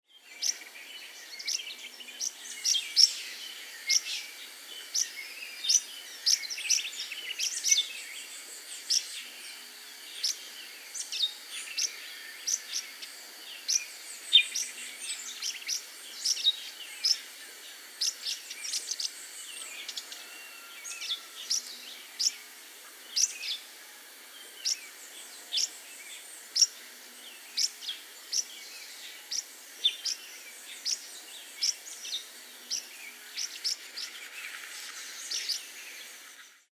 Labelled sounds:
Pacific Parrotlet (Forpus coelestis)
- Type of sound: call
- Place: Mindo, Pichincha, Ecuador
- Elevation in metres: 1200
- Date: 2013-12-05 07:19
- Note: One individual. Habitat: secondary forest, fields and gardens